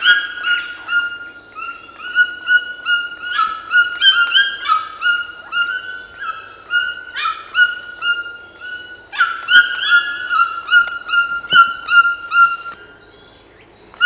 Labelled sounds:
White-throated Toucan (Ramphastos tucanus)
- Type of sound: call